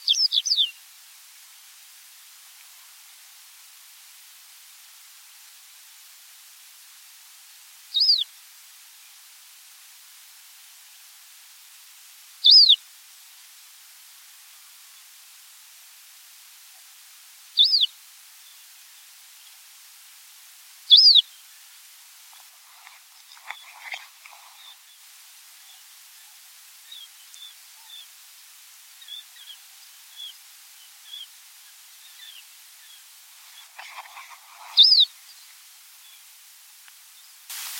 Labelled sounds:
Hume's Short-toed Lark (Calandrella acutirostris)
- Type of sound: call